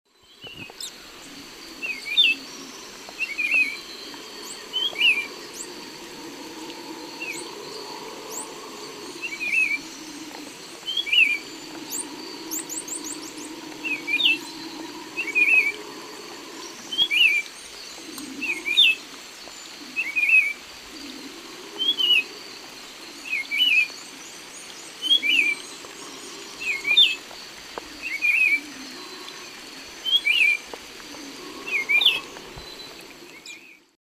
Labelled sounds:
Buff-throated Saltator (Saltator maximus)
- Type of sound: song
- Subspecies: maximus
- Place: Orellana: Laguna Añangu ('Napo Wildlife Center'), s-bank Río Napo, Ecuador
- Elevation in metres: 235